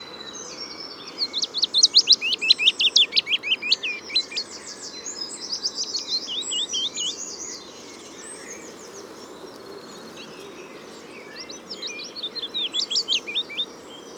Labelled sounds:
Willow Warbler (Phylloscopus trochilus)
- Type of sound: song
- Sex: male
- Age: adult
- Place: Mill Meadows, Billericay (near Billericay), Essex, England, United Kingdom
- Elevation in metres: 70
- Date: 2024-04-17 07:30
- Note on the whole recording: Singing from trees in a boggy meadow